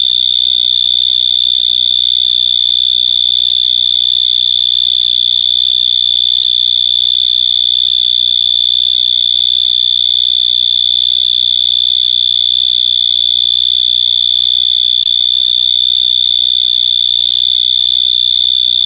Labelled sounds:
Vineyard Mole-cricket (Gryllotalpa vineae)
- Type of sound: calling song